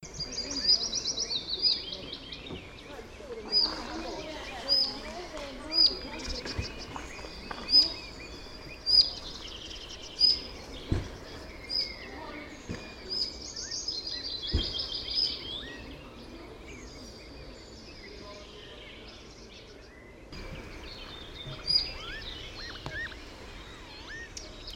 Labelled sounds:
Collared Flycatcher (Ficedula albicollis)
- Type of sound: call, song
- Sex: male
- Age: adult
- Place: Beijershamn on Öland, Sweden
- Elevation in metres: 0
- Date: 2021-05-11 09:55